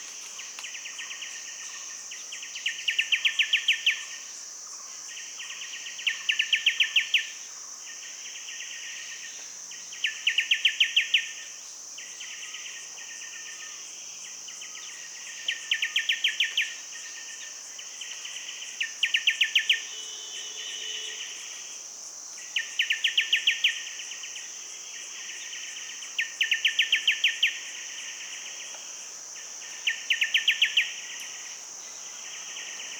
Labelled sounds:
Pin-striped Tit-Babbler (Mixornis gularis)
- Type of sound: song
- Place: Doi Chiang Dao checkpoint Rd, Thailand
- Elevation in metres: 950
- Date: 2016-02-28 11:52